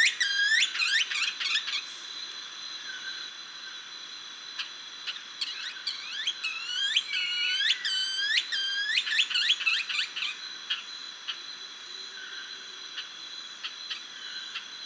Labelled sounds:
Northern Barred Woodcreeper (Dendrocolaptes sanctithomae)
- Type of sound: song